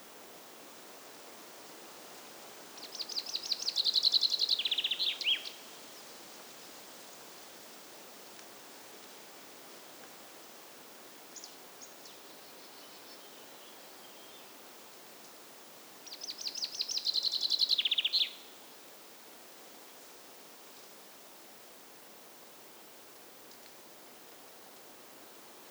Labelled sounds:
Common Chaffinch (Fringilla coelebs)
- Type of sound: song
- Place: Arrondissement de Dijon (near Poiseul-lès-Saulx), Côte-d'Or, Bourgogne-Franche-Comté, France
- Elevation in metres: 440
- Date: 2024-04-06 10:00